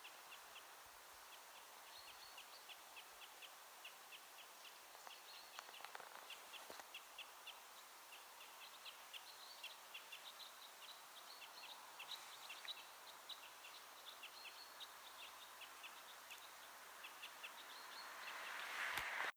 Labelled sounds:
Red Crossbill (Loxia curvirostra)